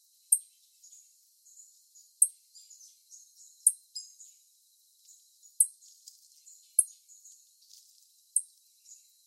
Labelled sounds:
Black-capped Sparrow (Arremon abeillei)
- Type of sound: call
- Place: Quebrada Frejolillo - Piura, Peru
- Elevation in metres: 500
- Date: 2015-07-07 08:30